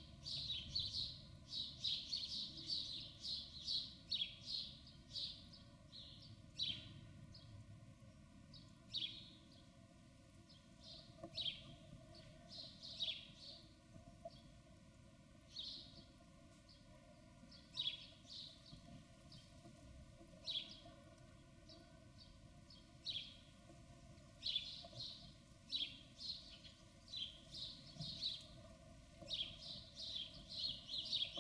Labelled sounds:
House Sparrow (Passer domesticus)